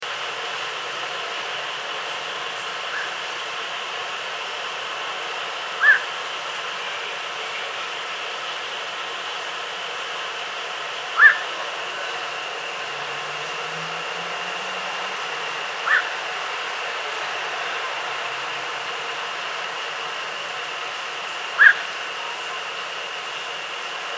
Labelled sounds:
Black-crowned Night Heron (Nycticorax nycticorax)
- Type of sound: nocturnal flight call
- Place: Montpellier, Hérault, Occitanie, France
- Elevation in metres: 40
- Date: 2023-06-06 22:04